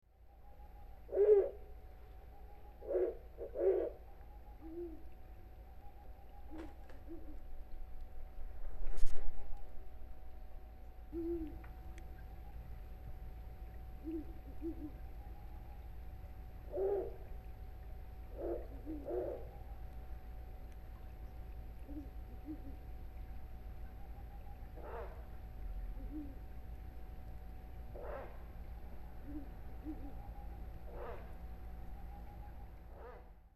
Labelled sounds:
Ural Owl (Strix uralensis)
- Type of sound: alarm call, song
- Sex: female, male
- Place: Kuivanto, Orimattila, Finland
- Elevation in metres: 100
- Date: 1986-04-05